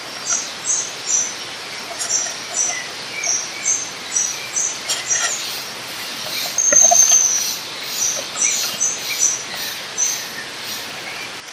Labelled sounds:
Ochraceous Piculet (Picumnus limae)
- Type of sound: song
- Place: Crato, Ceará, Brazil
- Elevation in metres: 950
- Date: 2019-01-07 9:08